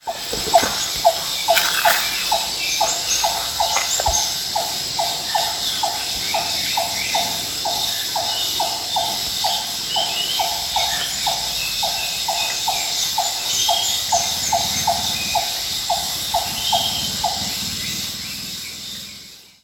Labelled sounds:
Red-throated Barbet (Psilopogon mystacophanos)
- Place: Sri Phang Nga National Park, Thailand
- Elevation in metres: 50
- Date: 2023-01-27 08:00